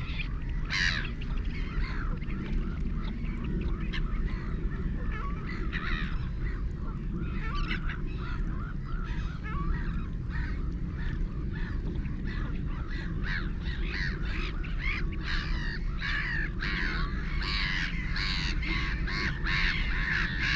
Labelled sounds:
Black-headed Gull (Chroicocephalus ridibundus)
- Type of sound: call